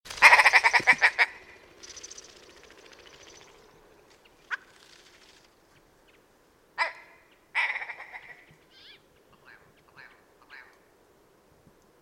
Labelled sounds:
Willow Ptarmigan (Lagopus lagopus)
- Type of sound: alarm call, call, flight call
- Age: adult
- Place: Lierne, Trøndelag, Norway
- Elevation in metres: 600
- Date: 2020-06-09 13:20
- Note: Flushed